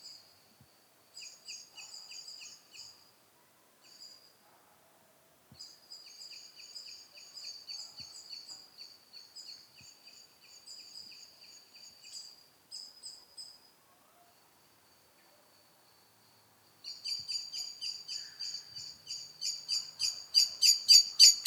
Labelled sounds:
Common Blackbird (Turdus merula)